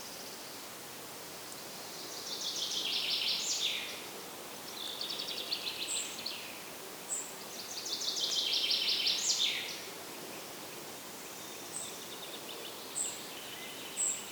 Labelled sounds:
Red-breasted Flycatcher (Ficedula parva)